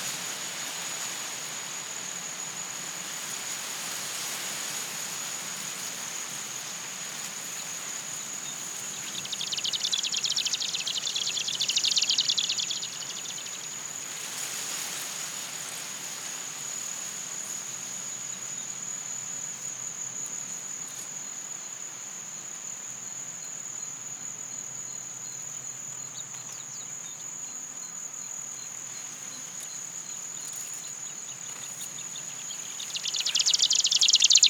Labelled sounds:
Marsh Grassbird (Helopsaltes pryeri)